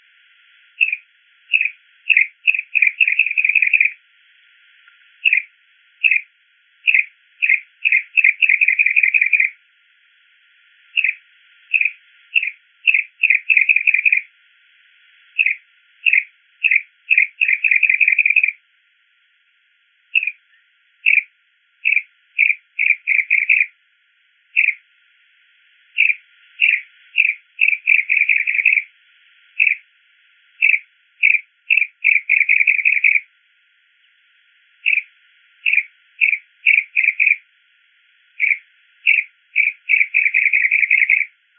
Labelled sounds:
Little Rush Warbler (Bradypterus baboecala)
- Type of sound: song
- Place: Klerksdorp (near Orkney), Southern DC, North West, South Africa
- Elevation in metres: 1300
- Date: 2018-12-09 16:00
- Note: Noise reduced. In thick reed bed at mine slimes dam